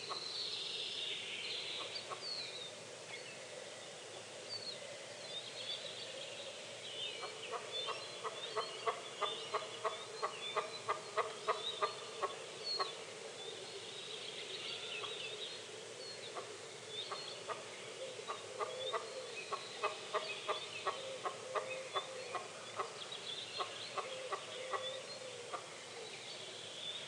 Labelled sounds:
Western Capercaillie (Tetrao urogallus)
- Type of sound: call